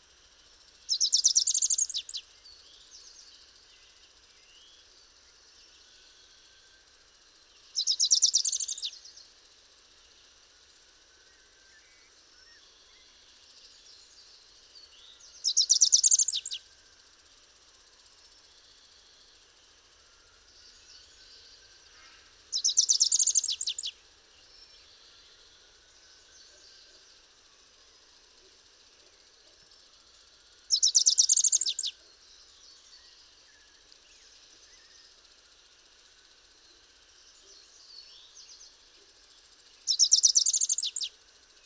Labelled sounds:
Rufous-crowned Sparrow (Aimophila ruficeps)
- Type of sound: song